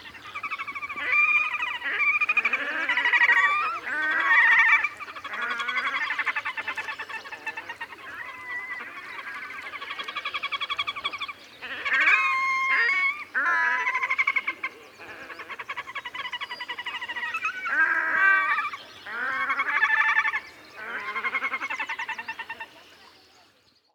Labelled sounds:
Red-necked Grebe (Podiceps grisegena)
- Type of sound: song